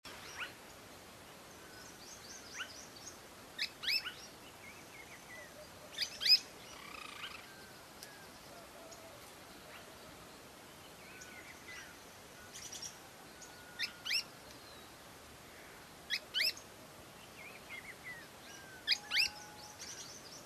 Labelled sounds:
Azara's Spinetail (Synallaxis azarae)
- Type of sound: call
- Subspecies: media
- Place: Parque Universitario (PUEAR), Universidad Nacional de Loja, Loja, Ecuador
- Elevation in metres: 2279
- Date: 2011-04-23 07:30
- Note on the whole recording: PUEAR: Parque Universitario de Educación Ambiental y Recreación. Universidad Nacional de Loja